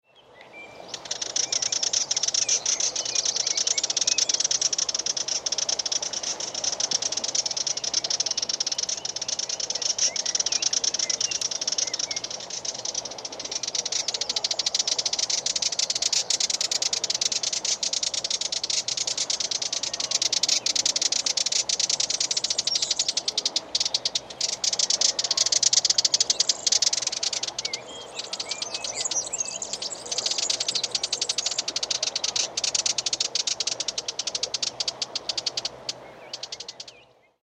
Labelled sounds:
Sardinian Warbler (Curruca melanocephala)
- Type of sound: alarm call
- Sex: male
- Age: adult
- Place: Enseada de Espiñeiro, Arousa, Pontevedra, Galicia, Spain
- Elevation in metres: 0
- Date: 2022-06-18 21:00
- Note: Rattle of an alarmed male by my presence